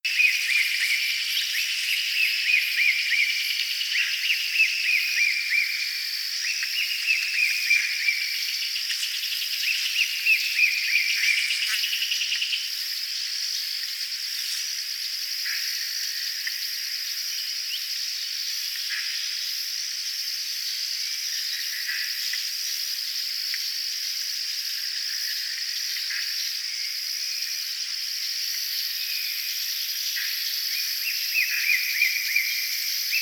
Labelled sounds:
Barred Long-tailed Cuckoo (Cercococcyx montanus)
- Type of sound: song
- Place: Vikongwa camp and general area, Ndundulu, Udzungwa Mts, Tanzania
- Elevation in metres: 1410
- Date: 2018-11-02 09:20